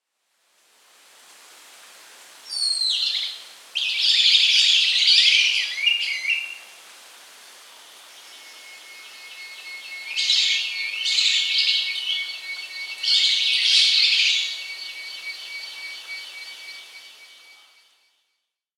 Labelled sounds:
Dusky Broadbill (Corydon sumatranus)
- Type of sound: call, song
- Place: near Agathis Camp, Maliau Basin, Sabah, Malaysia
- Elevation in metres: 750
- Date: 2015-07-27 09:00